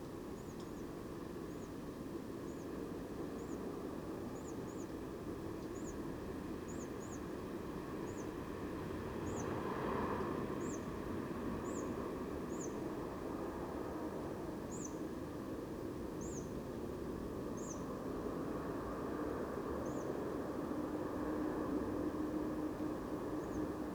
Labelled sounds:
Hawfinch (Coccothraustes coccothraustes)
- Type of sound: call, flight call, nocturnal flight call
- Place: Leno, Provincia di Brescia, Lombardia, Italy
- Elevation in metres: 70
- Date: 2023-10-23 03:00